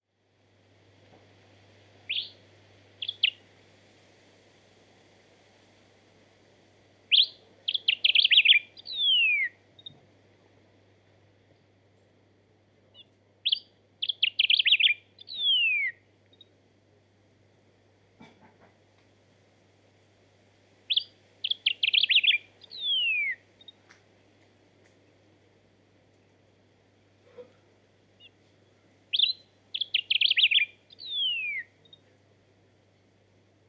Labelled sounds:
Sombre Greenbul (Andropadus importunus)
- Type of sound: song
- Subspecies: oleaginus
- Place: Gala Gala Eco Resort, Ponta do Ouro, Mozambique
- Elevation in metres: 30
- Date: 2017-03-10 13:46
- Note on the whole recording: Ponta do Ouro Gala Gala Eco Resort